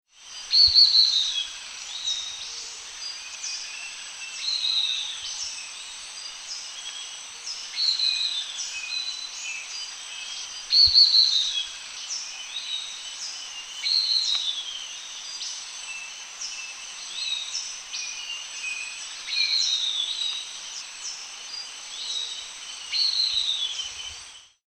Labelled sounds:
Black-billed Flycatcher (Aphanotriccus audax)
- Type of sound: dawn song
- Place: RNA El Paujil, Santander, Colombia
- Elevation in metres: 310
- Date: 2011-02-03 06:15